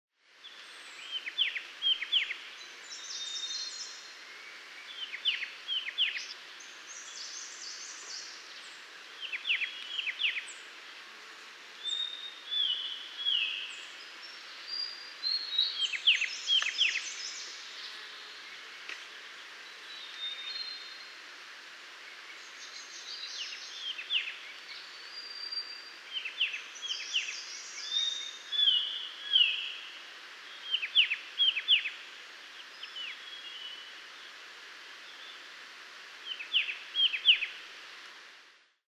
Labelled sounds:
Blyth's Shrike-babbler (Pteruthius aeralatus)
- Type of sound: song
- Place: Eagle Nest, Bompu camp area, Arrunachal Pradesh, India
- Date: 2018-04-01 11:00